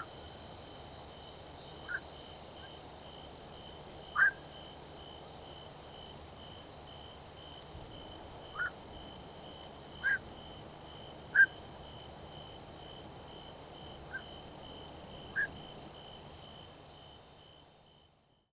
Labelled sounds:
Black-crowned Night Heron (Nycticorax nycticorax)